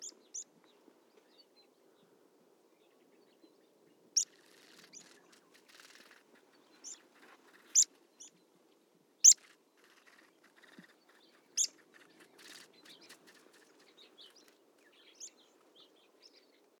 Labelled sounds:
Water Pipit (Anthus spinoletta)
- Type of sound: call, flight call, take-off call
- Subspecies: blakistoni
- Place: Bayankhongorijn Khukh Nuur peak, Mongolia
- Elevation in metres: 3100
- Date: 2013-05-31 06:00